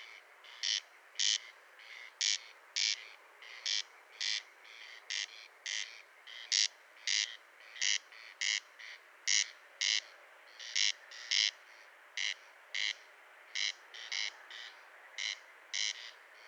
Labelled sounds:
Corn Crake (Crex crex)
- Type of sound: song